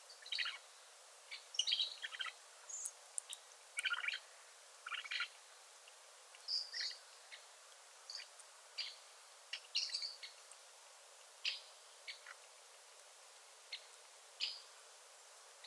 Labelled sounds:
Great Grey Shrike (Lanius excubitor)